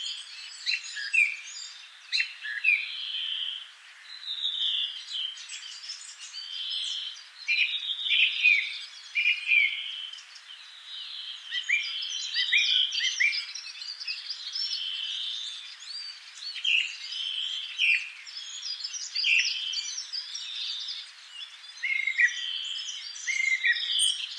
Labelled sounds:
Song Thrush (Turdus philomelos)
- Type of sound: song